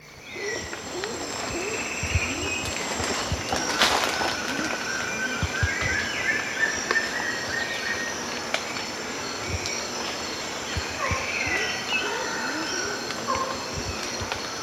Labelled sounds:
Capped Heron (Pilherodius pileatus)
- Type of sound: call
- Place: Rio Cristalino Jungle Lodge, Mato Grosso, Brazil
- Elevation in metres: 200
- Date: 2005-07-23 07:15
- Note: ID certainty 100%. (Archiv. tape 373 side B track 17 seq. A)